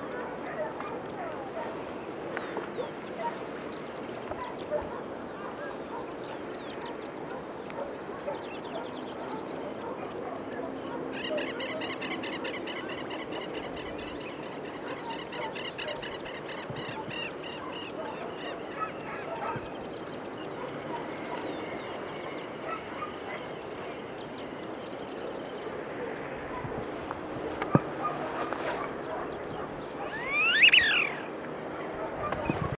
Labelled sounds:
Chiloe Wigeon (Mareca sibilatrix)
- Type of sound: call